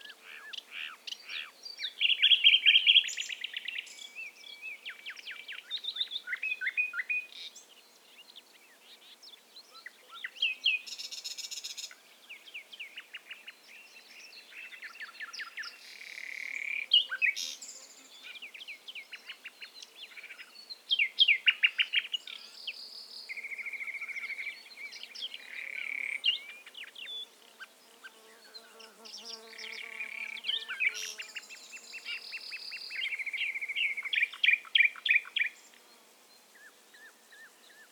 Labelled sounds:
Common Nightingale (Luscinia megarhynchos)
- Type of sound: song